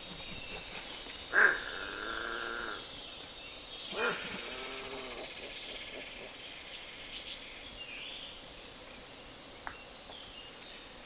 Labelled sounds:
Palm-nut Vulture (Gypohierax angolensis)
- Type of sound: call